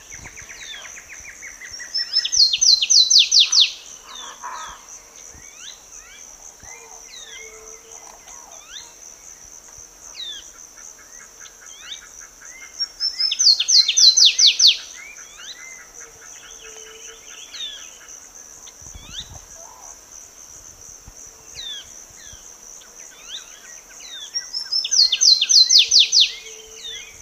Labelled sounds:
Flavescent Warbler (Myiothlypis flaveola)
- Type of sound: song
- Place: Fazenda Santa Teresa, Rio Pixaim, MT, Brazil
- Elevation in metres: 110
- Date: 2013-11-24 10:00